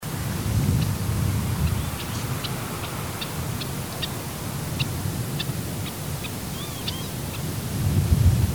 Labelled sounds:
Little Tern (Sternula albifrons)
- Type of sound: flight call
- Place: Keldsnor, Denmark
- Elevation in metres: 1
- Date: 1986-08-05
- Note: Tape ref. B_46-48